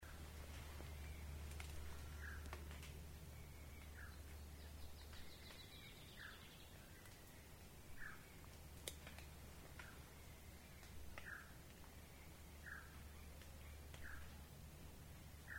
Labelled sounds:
Tawny-breasted Tinamou (Nothocercus julius)
- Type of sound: song
- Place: BioAndina Reserve entrance Road, Guasca, Cundinamarca, Colombia
- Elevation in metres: 2800
- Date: 2013-06-14 08:00